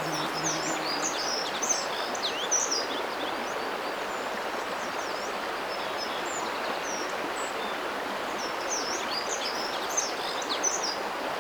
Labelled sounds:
Siberian Accentor (Prunella montanella)